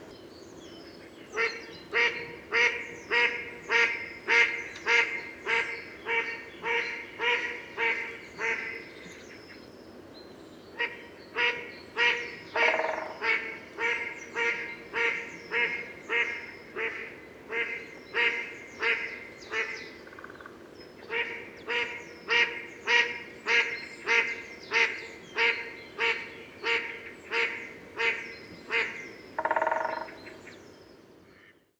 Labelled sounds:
Mallard (Anas platyrhynchos)
- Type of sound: call